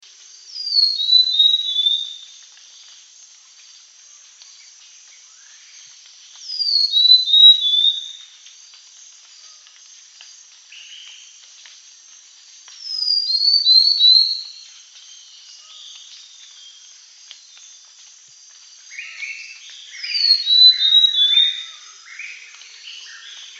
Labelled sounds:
Rufous-backed Fantail (Rhipidura rufidorsa)
- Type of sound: song
- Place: Nimbokrang, Indonesia
- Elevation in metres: 40
- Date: 2009-07-30